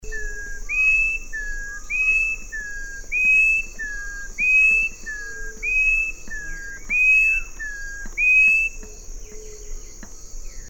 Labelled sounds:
Orange-backed Troupial (Icterus croconotus)
- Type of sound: song
- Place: Miranda, MS. Refúgio da Ilha, Brazil
- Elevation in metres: 110
- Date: 2013-10-10 17:50
- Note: truncated